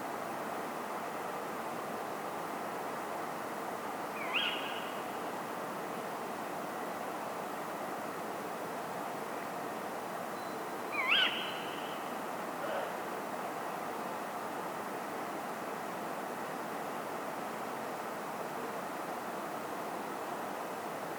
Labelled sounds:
Tawny Owl (Strix aluco)
- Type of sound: call